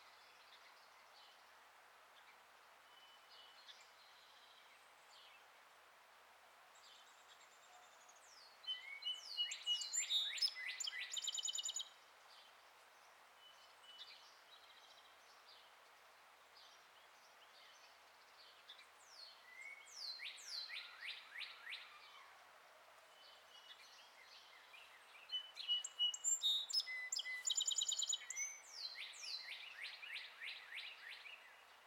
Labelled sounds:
Song Sparrow (Melospiza melodia)
- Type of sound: song